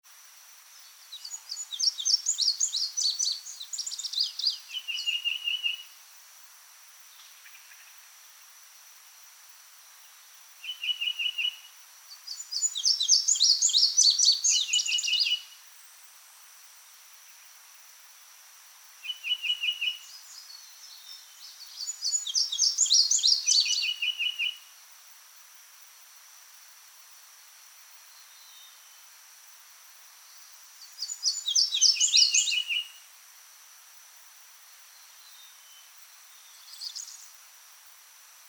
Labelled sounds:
Indigo Bunting (Passerina cyanea)
- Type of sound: song
- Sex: male
- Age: adult
- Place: Adams Rd area, Murray, Calloway County, Kentucky, United States
- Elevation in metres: 170
- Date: 2018-06-08 09:00
- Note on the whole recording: Editing: High-pass filter, some amplification Recorder: Olympus WS-822 Microphone: Unknown